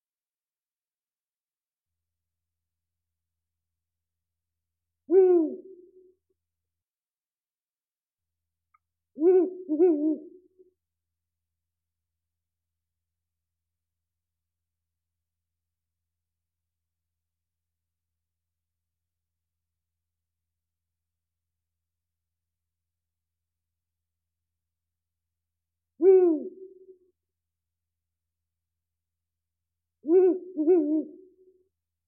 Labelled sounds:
Ural Owl (Strix uralensis)
- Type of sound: call